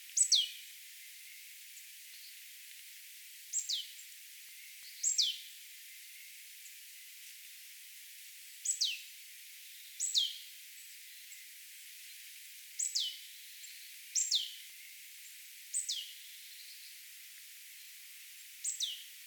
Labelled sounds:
Marsh Tit (Poecile palustris)
- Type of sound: call
- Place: Buros, Pyrénées-Atlantiques, Nouvelle-Aquitaine, France
- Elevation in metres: 200
- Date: 2016-03-13 16:30